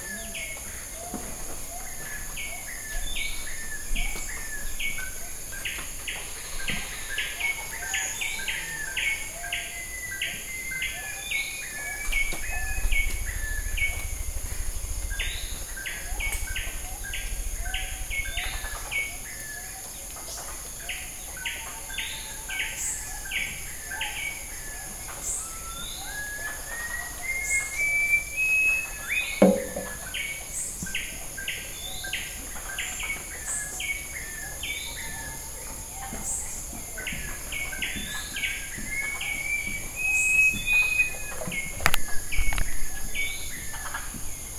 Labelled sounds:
Sooty-capped Babbler (Malacopteron affine)
- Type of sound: song